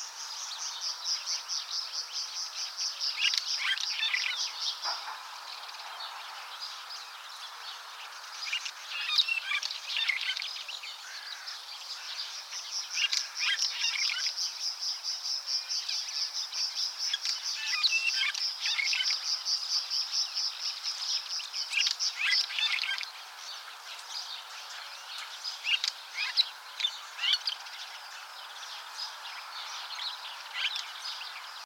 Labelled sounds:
Red-rumped Swallow (Cecropis daurica)
- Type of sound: song